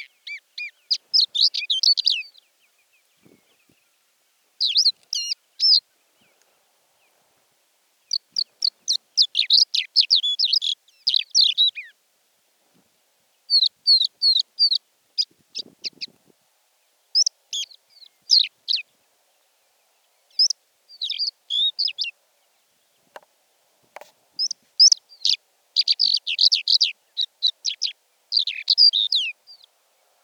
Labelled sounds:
White-winged Lark (Alauda leucoptera)
- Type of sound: song
- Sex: male
- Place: Zharma District, East Kazakhstan Region, Kazakhstan
- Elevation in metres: 480
- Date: 2014-05-27 20:30